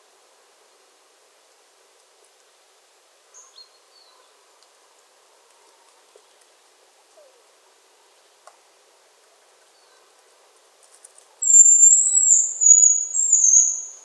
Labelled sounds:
Hazel Grouse (Tetrastes bonasia)
- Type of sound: song